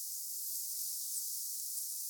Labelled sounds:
Savannah Sparrow (Passerculus sandwichensis)
- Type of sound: flight call
- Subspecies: princeps
- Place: Barnegat Light, Ocean County, New Jersey, United States
- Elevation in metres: 0
- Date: 2022-02-21 09:00